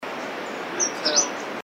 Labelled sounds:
Blyth's Leaf Warbler (Phylloscopus reguloides)
- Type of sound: call
- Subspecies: reguloides
- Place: Jigme Dorji National Park, Tashitang, Bhutan
- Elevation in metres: 1700
- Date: 2012-11-05 09:00
- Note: Same bird as XC114806